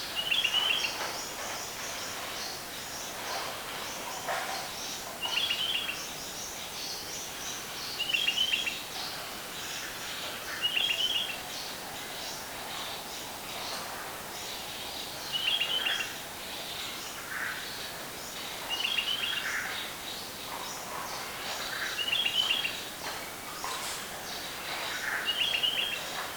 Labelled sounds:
Dapple-throat (Arcanator orostruthus)
- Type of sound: call
- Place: Suni camp, Chita Forest, southern Udzungwa Scarp, Tanzania
- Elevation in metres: 1502
- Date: 2019-07-10 18:38